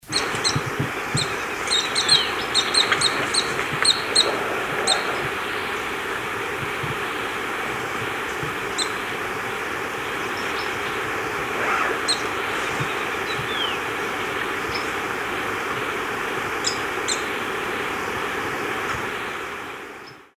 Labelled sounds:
Orange-banded Flycatcher (Nephelomyias lintoni)
- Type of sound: call
- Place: Loja: Cajanuma, Ecuador
- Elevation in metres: 2700
- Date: 1997-05-23 10:20